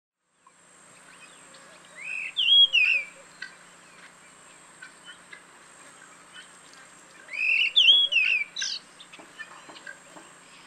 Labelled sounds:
Kurrichane Thrush (Turdus libonyana)
- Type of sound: song
- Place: Okavango river area, Caprivi strip, Namibia
- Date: 2016-11-17 12:00